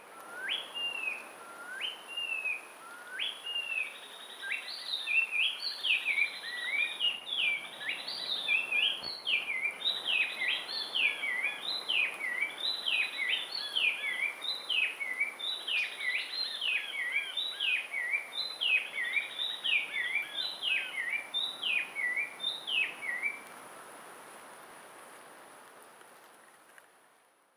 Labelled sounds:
Oriole Warbler (Hypergerus atriceps)
- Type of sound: song
- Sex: female, male
- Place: Lagune SW Ouidah, Atlantique, Benin
- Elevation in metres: 10
- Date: 2018-12-01 18:00
- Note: Pair dueting from mangrove on edge of lagoon; common around here; missed out on first c.5 secs of song